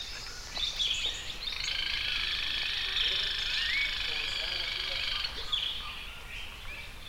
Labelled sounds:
Grey-crowned Woodpecker (Colaptes auricularis)
- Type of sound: call, rattle call
- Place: La Maria, Colima, Mexico
- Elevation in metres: 1200
- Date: 2002-03-27 12:00